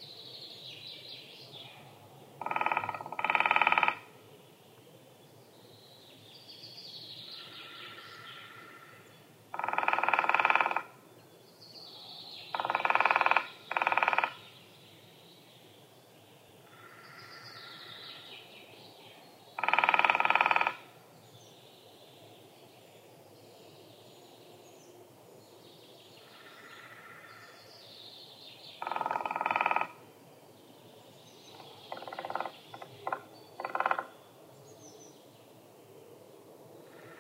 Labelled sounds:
Lesser Spotted Woodpecker (Dryobates minor)
- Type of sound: drumming